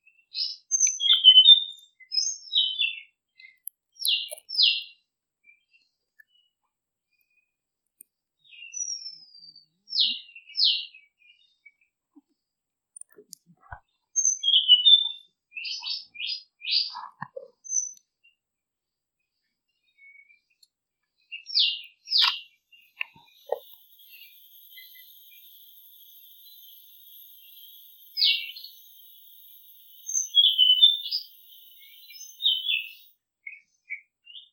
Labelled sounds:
Hainan Blue Flycatcher (Cyornis hainanus)
- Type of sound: song
- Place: Si Satchanalai National Park (near Ban Kaeng), Si Satchanalai District, Sukhothai, Thailand
- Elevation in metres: 650
- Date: 2020-10-06 16:30